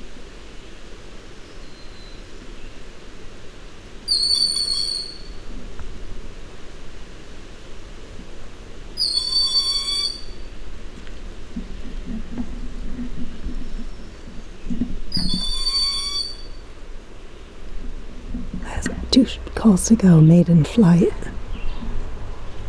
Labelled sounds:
Broad-winged Hawk (Buteo platypterus)